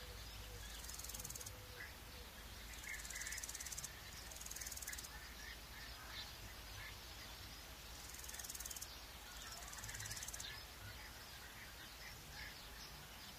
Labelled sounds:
European Bee-eater (Merops apiaster)